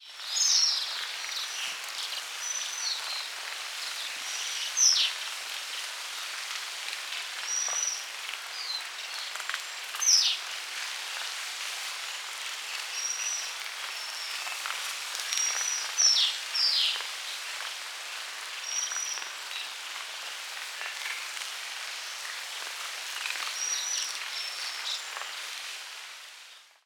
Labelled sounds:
Whiskered Yuhina (Yuhina flavicollis)
- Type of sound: call, song
- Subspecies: rouxi
- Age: adult
- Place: Pianma road, Nujiang, Yunnan, China
- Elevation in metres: 2900
- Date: 2019-12-26 09:00